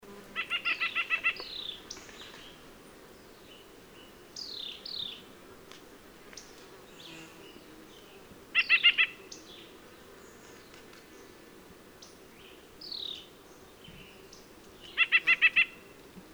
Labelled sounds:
White-breasted Nuthatch (Sitta carolinensis)
- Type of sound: call
- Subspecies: mexicana
- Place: Mesa El Campanero, Yécora, Sonora, Mexico
- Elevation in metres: 2000
- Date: 2013-08-16 09:59
- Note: = S. c. umbrosa of other taxonomies